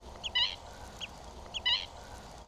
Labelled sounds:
Black-winged Stilt (Himantopus himantopus)
- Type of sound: call
- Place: Messinia, Peloponnese, Peloponnisos Dytiki Ellada ke Ionio, Greece
- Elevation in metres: 0
- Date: 2019-04-03 11:00